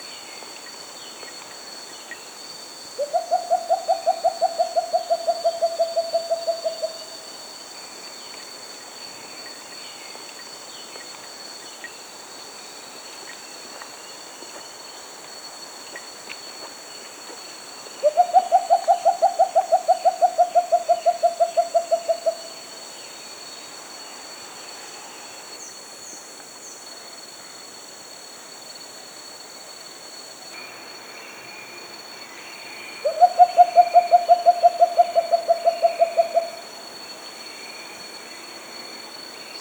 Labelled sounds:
Philippine Coucal (Centropus viridis)
- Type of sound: song
- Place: Pagbilao Zigzag Road (near Pagbilao), Quezon, Calabarzon, Philippines
- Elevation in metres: 170
- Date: 1985-04-13 07:15
- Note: Two birds high up in smaller trees at edge of primary forest along road. Same birds as XC605488